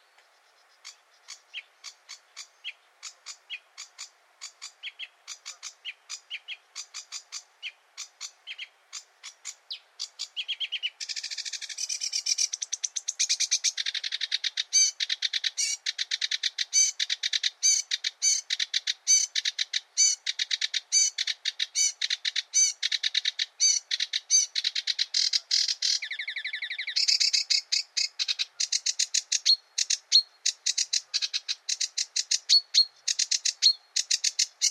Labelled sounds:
Sedge Warbler (Acrocephalus schoenobaenus)
- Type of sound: song